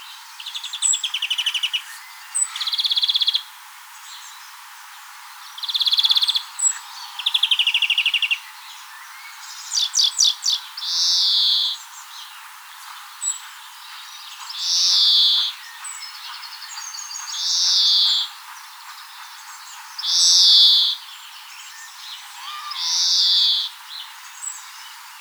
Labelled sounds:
European Greenfinch (Chloris chloris)
- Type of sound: song
- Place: North Norfolk District (near Langham), Norfolk, England, United Kingdom
- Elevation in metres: 30
- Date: 2014-04-29 17:00
- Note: Low frequency aeroplane noise filtered out